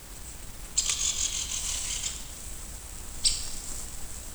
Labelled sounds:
Great Spotted Woodpecker (Dendrocopos major)
- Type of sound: alarm call, call
- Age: adult
- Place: Saarpfalz-Kreis (near Sankt Ingbert), Saarland, Germany
- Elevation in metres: 320
- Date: 2023-08-27 19:50
- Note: utters rattling alarm call and Kix calls in the forest